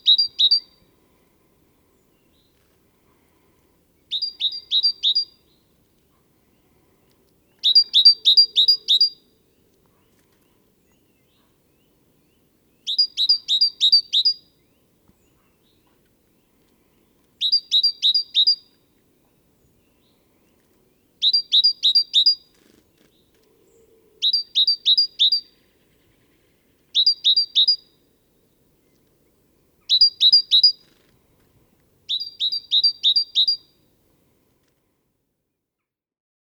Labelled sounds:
Great Tit (Parus major)
- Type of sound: song